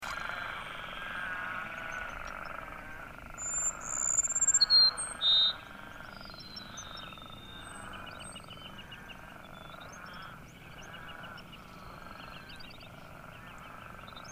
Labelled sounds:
Cassin's Sparrow (Peucaea cassinii)
- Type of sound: song
- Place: State Line Road, Hidalgo County, New Mexico, United States
- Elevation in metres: 1200
- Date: 2008-07-23